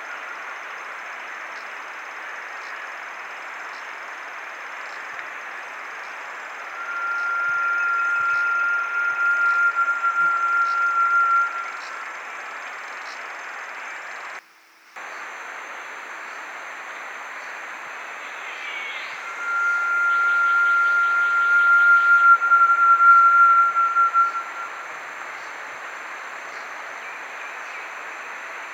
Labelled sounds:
Brazilian Tinamou (Crypturellus strigulosus)
- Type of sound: song